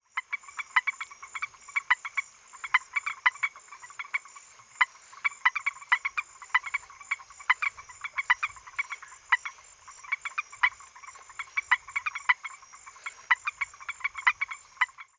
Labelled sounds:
Reddish-brown White-lipped Frog (Leptodactylus melanonotus)
- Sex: male
- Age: adult
- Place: Los Chiles, Los Chiles, Alajuela Province, Costa Rica
- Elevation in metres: 30
- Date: 2014-08-11 20:00